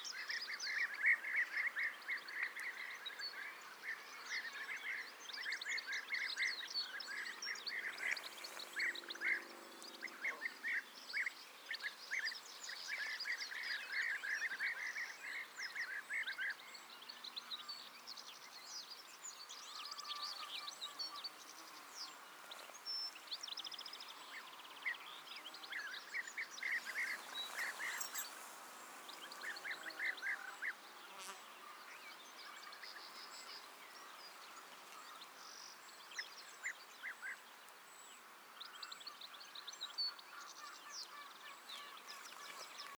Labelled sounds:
European Bee-eater (Merops apiaster)